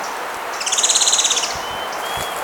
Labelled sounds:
Olivaceous Woodcreeper (Sittasomus griseicapillus)
- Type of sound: song
- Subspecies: jaliscensis
- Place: La Soledad, Oaxaca, Mexico
- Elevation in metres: 1550
- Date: 2012-03-23 9:09
- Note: Seem to be few published recordings from this area. Humid Pine forest